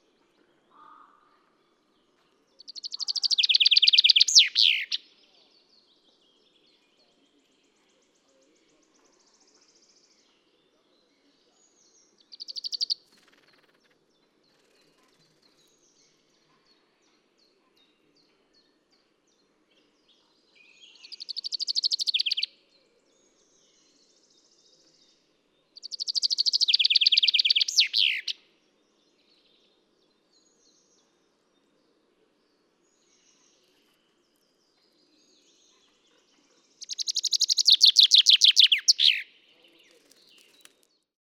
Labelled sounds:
Common Chaffinch (Fringilla coelebs)